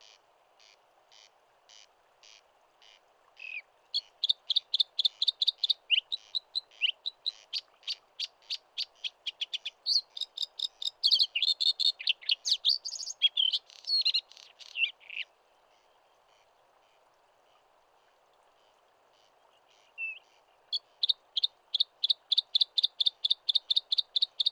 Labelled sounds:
Bluethroat (Luscinia svecica)
- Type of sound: song